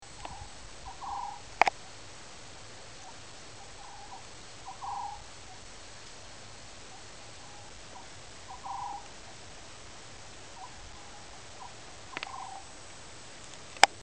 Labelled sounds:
Socotra Scops Owl (Otus socotranus)
- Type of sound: call
- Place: Sheq River, near Hadibo, Socotra, Yemen
- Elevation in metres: 5
- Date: 2009-12-26 17:00
- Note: Located bird by its call just after sunset on palm-lined track in Wadi Shuq, just east of the capital Hadibo. It called for about 5 mins, then flew away when I clumsily approached too closely. Recorded on a Finepix camera